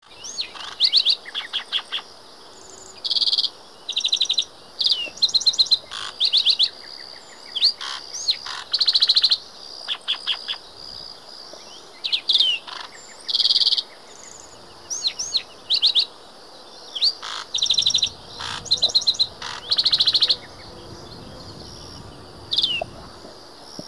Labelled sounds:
Lark Sparrow (Chondestes grammacus)
- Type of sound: song
- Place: Kerr Wildlife Management Area, Kerr County, Texas, United States
- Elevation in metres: 650
- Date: 2002-04-29 11:00